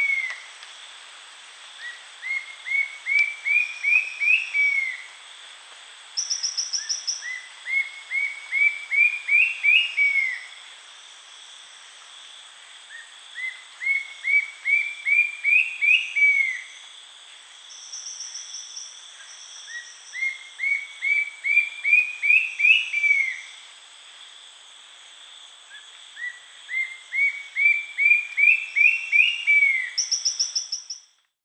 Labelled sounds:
Citron-bellied Attila (Attila citriniventris)